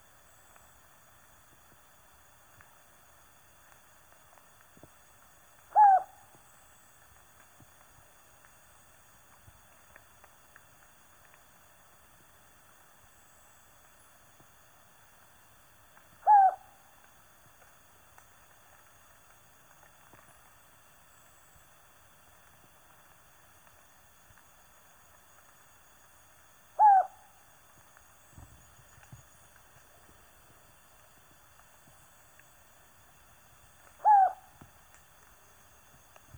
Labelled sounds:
Collared Scops Owl (Otus lettia)